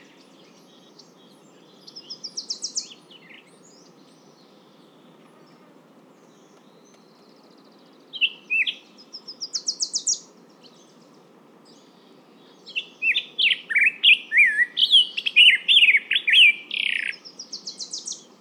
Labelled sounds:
Black-headed Grosbeak (Pheucticus melanocephalus)
- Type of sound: song